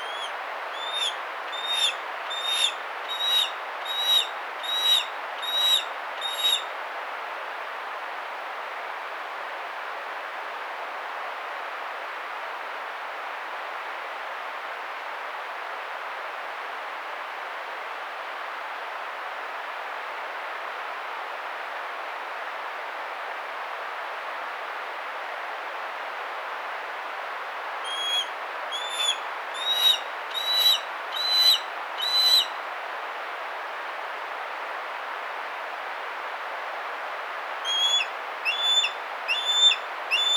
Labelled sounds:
Harris's Hawk (Parabuteo unicinctus)